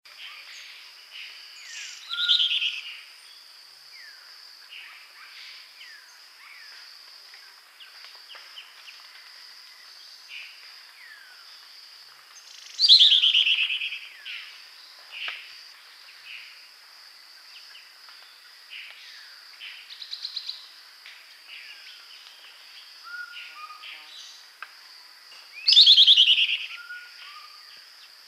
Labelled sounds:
Olivaceous Flatbill (Rhynchocyclus olivaceus)
- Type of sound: song
- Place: Reserva Biológica do Jarú, Ji-Paraná, Rondônia, Brazil
- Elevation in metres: 250
- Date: 2006-09-11 7:10
- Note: DCB 547-18